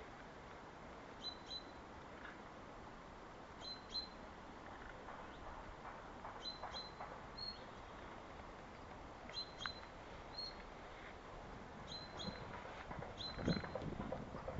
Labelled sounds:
Great Tit (Parus major)
- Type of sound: call